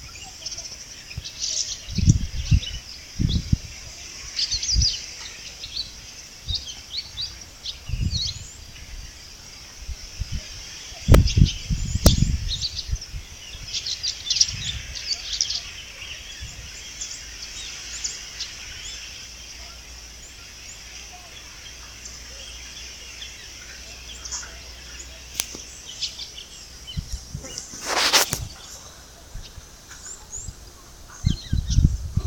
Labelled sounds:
Ethiopian Swallow (Hirundo aethiopica)